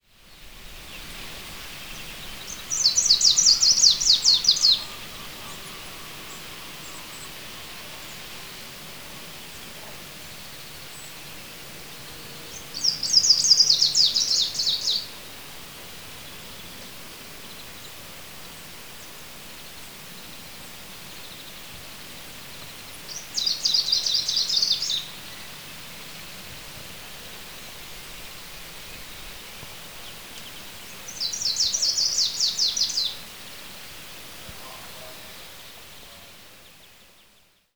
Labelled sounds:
Greenish Warbler (Phylloscopus trochiloides)
- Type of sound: song
- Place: Rönnskär Bird Observatory, Kirkkonummi, Uusimaa, Finland
- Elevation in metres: 10
- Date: 2018-05-25 08:10